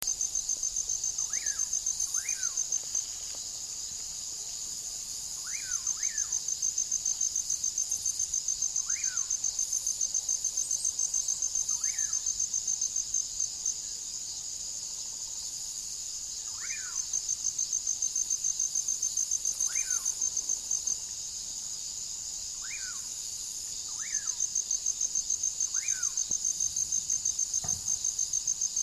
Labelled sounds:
Pauraque (Nyctidromus albicollis)
- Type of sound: Song
- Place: Explorer's Inn, Tambopata, Peru
- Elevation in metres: 100